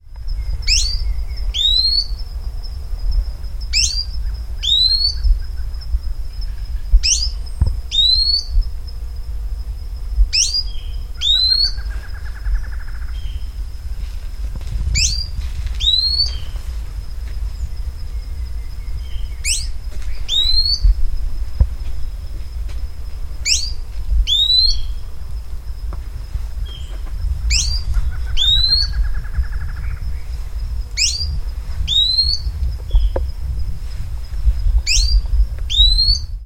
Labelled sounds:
Ochre-cheeked Spinetail (Synallaxis scutata)
- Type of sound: song
- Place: Exu, Pernambuco, Brazil
- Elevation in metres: 900
- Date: 2013-03-30 07:00
- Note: The bird was singing in the dense caatinga bush